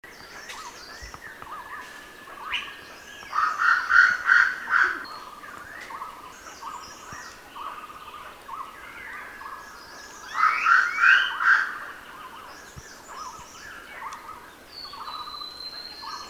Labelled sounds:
Grey Peacock-Pheasant (Polyplectron bicalcaratum)
- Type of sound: call
- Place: Chong Yen, Mae Wong NP, Thailand
- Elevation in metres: 1340
- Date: 2014-03-07 08:00
- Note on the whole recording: One in valley just below summit of Chong Yen